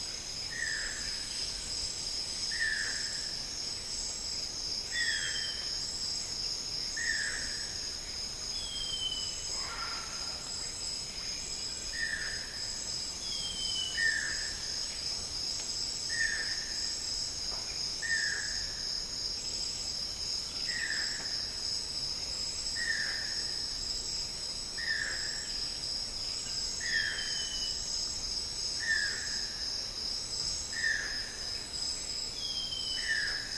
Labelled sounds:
Collared Gnatwren (Microbates collaris)